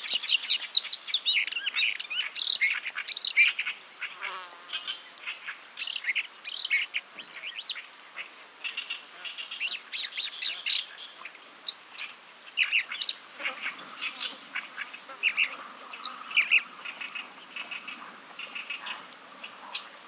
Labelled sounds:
Paddyfield Warbler (Acrocephalus agricola)
- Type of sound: song